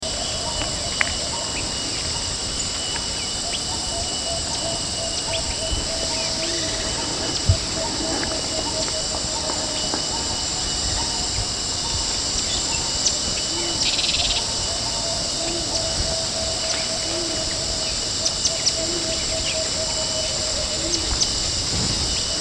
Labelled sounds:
Mindanao Pygmy Babbler (Dasycrotapha plateni)
- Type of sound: call
- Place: Picop, Surigao del Sur Province, Mindanao, Philippines
- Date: 1997-07-31